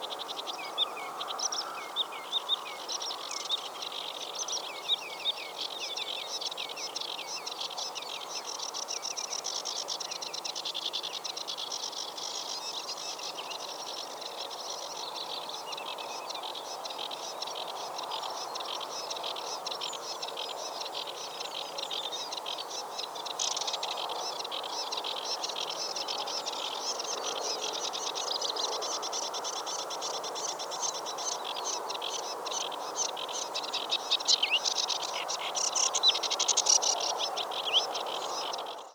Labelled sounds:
Sedge Warbler (Acrocephalus schoenobaenus)
- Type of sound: song